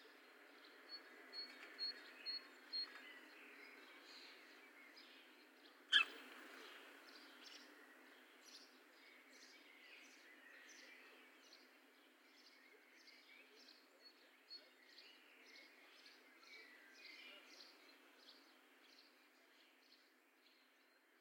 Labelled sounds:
Common Blackbird (Turdus merula)